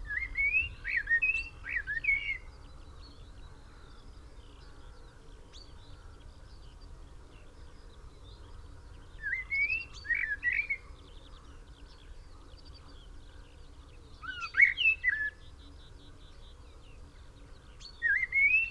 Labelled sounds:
Common Blackbird (Turdus merula)
- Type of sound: song